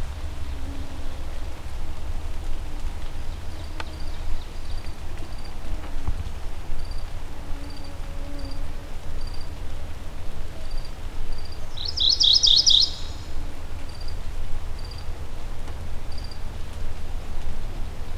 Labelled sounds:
Mourning Warbler (Geothlypis philadelphia)
- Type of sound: song